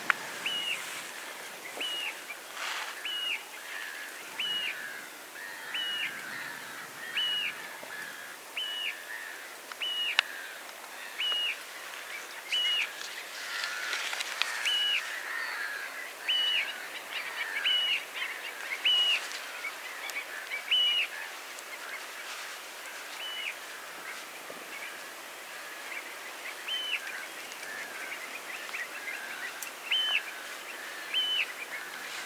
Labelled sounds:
Tschudi's Nightjar (Systellura decussata)